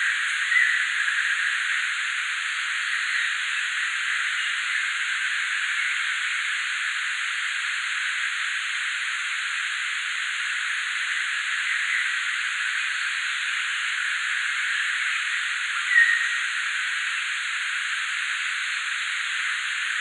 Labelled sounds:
Green-headed Oriole (Oriolus chlorocephalus)
- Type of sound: call